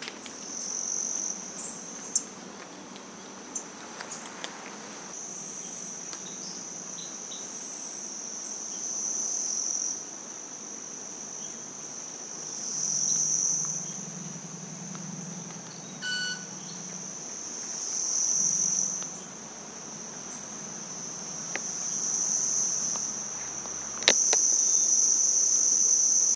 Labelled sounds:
Club-winged Manakin (Machaeropterus deliciosus)
- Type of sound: song